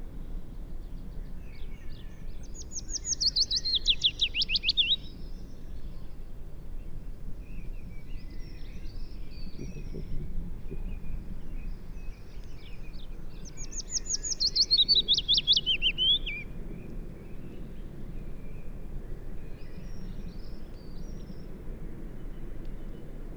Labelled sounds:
Willow Warbler (Phylloscopus trochilus)
- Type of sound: song
- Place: Arrondissement de Verviers (near Malmedy), Liege, Wallonia, Belgium
- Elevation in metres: 650
- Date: 2023-05-02 08:00